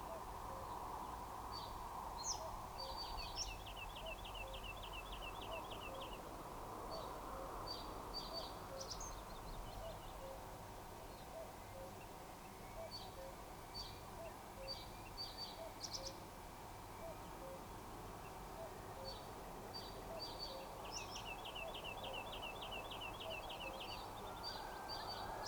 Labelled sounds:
Common Reed Bunting (Emberiza schoeniclus)
- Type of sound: song